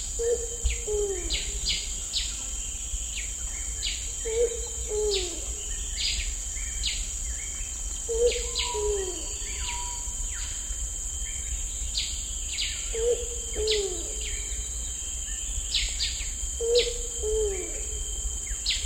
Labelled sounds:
Bornean Ground Cuckoo (Carpococcyx radiceus)
- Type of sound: song